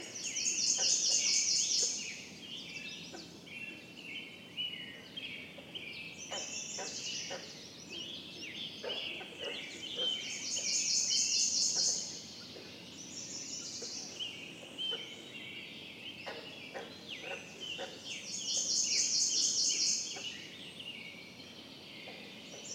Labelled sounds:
Prothonotary Warbler (Protonotaria citrea)
- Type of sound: song